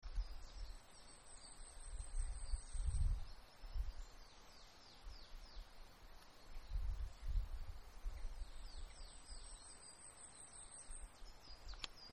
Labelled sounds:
Asian Stubtail (Urosphena squameiceps)
- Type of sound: song
- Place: Terneyskiy rayon, Primorskiy kray, Russian Federation
- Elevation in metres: 150
- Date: 2017-05-07 09:30